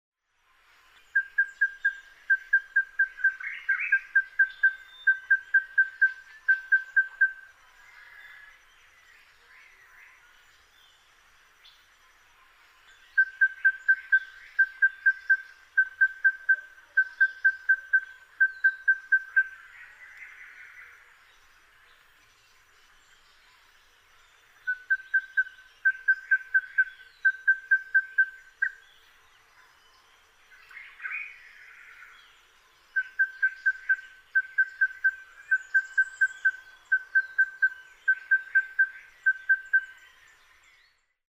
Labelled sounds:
Yellow-throated Tinkerbird (Pogoniulus subsulphureus)